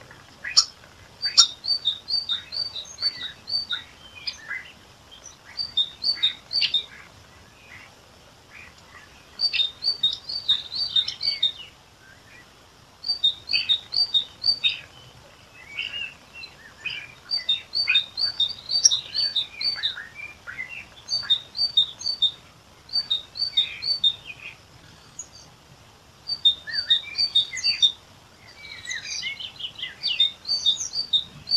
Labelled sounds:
Common Starling (Sturnus vulgaris)
- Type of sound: song